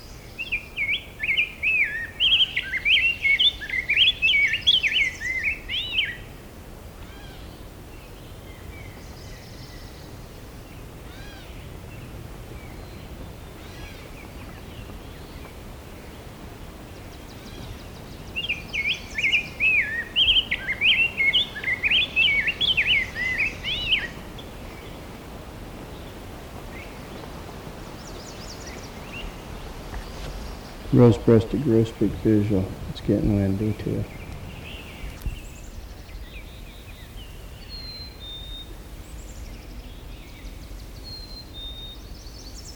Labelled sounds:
Rose-breasted Grosbeak (Pheucticus ludovicianus)
- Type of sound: song